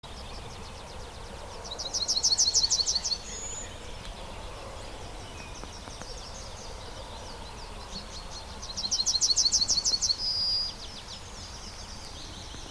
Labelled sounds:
Yellowhammer (Emberiza citrinella)
- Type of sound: call, song
- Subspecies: erythrogenys
- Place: Laishevskiy rayon, Respublika Tatarstan, Russian Federation
- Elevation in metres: 130
- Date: 2016-05-02 05:00